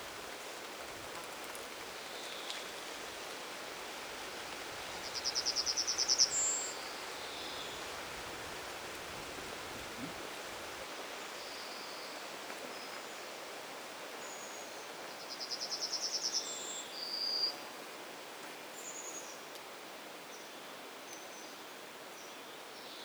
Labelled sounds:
Yellowhammer (Emberiza citrinella)
- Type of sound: song